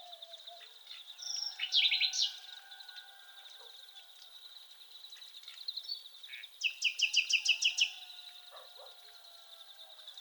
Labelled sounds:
Common Nightingale (Luscinia megarhynchos)
- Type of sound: song